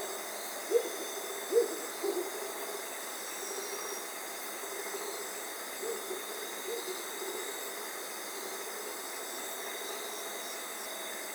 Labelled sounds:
African Wood Owl (Strix woodfordii)